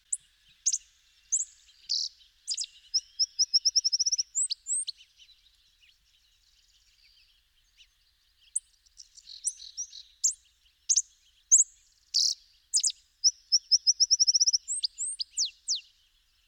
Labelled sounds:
Botteri's Sparrow (Peucaea botterii)
- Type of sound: song
- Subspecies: botterii
- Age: adult
- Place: Parque Ecológico de Xochimilco, Mexico
- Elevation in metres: 2200
- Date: 2020-09-10 09:30
- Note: wildtronics mono amplified Tascam Dr05 audacity normalized -10db aufilter for low noise reduction